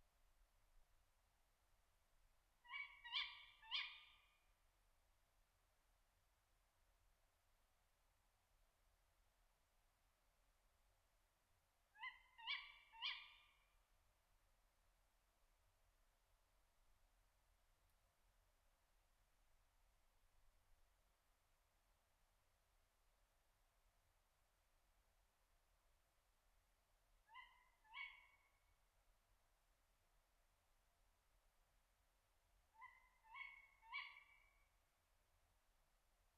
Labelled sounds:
Tawny Owl (Strix aluco)
- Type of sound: call